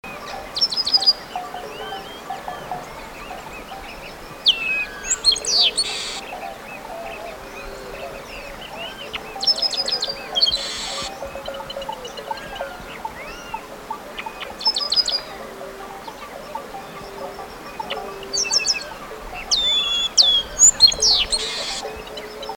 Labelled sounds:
Chestnut-capped Blackbird (Chrysomus ruficapillus)
- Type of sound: song
- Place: Curaçá, Bahia, Brazil
- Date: 1997-01-28